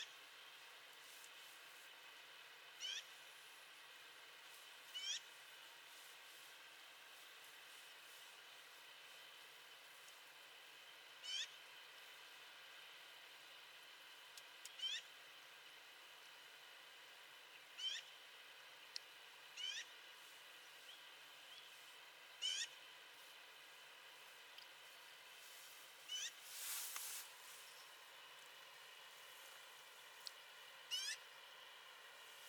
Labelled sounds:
Black-billed Magpie (Pica hudsonia)
- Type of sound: call